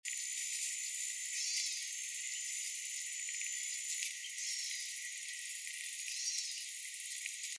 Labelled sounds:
Tropical Gnatcatcher (Polioptila plumbea)
- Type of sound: call
- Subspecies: anteocularis
- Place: Piscicola NY, Colombia
- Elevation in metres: 900
- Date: 2021-02-12 14:00